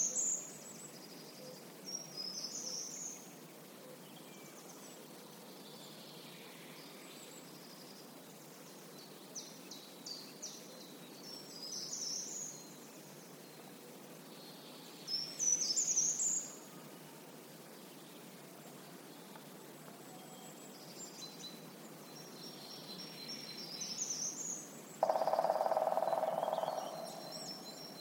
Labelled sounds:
Black Woodpecker (Dryocopus martius)